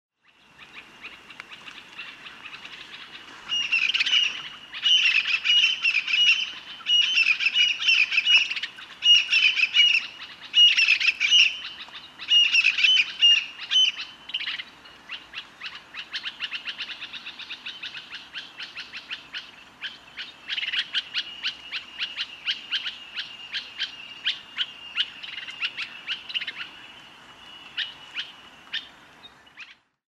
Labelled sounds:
Crested Francolin (Ortygornis sephaena)
- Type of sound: call, song, song and call
- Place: Awash National Park, Ethiopia
- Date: 2015-12-05 6:30